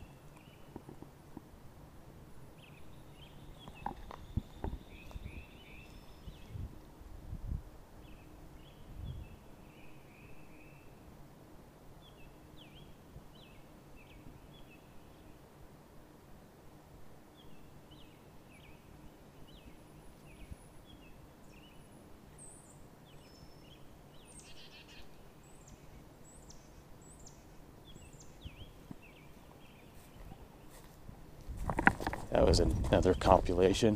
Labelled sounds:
Tufted Titmouse (Baeolophus bicolor)
- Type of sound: call